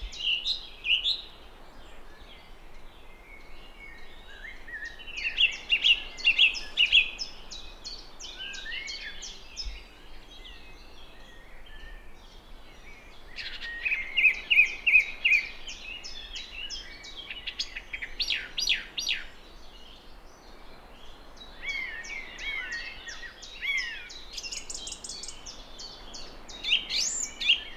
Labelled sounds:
Song Thrush (Turdus philomelos)
- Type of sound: song